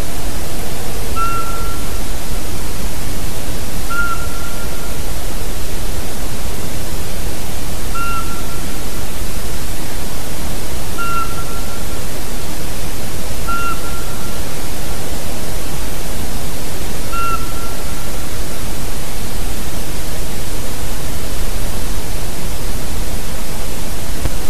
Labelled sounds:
Eurasian Pygmy Owl (Glaucidium passerinum)